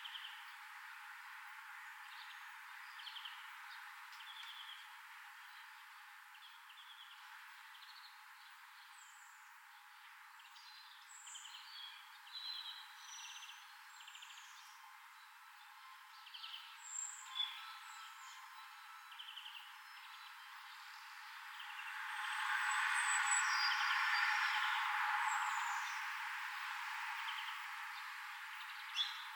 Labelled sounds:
Great Tit (Parus major)
- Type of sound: call